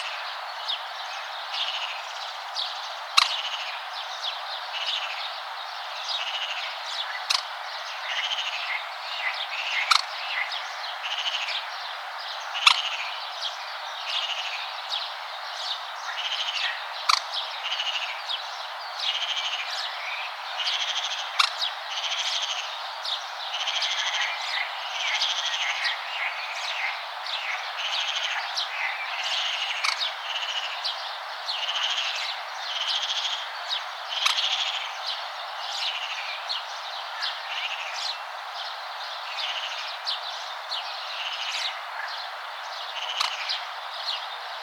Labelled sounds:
Common Moorhen (Gallinula chloropus)
- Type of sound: call